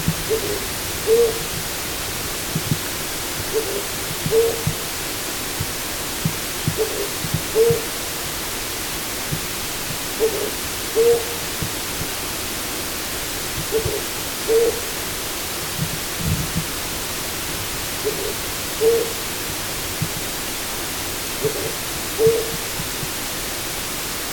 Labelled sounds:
Flammulated Owl (Psiloscops flammeolus)
- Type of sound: song